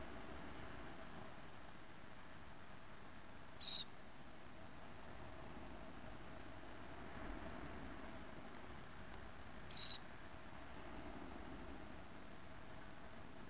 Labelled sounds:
Dunlin (Calidris alpina)
- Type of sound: call, flight call
- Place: Tacumshin Lake (East End), County Wexford, Ireland
- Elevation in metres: 0
- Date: 2023-09-02 01:30